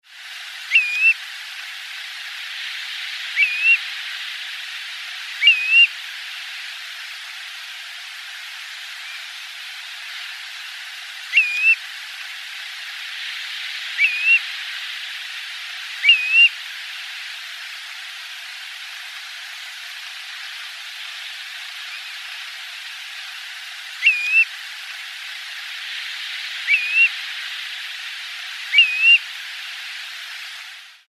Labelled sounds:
Grey Plover (Pluvialis squatarola)
- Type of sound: call, song
- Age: adult
- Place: Papudo, Petorca, Valparaíso, Chile
- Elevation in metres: 10
- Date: 2020-02-01 10:00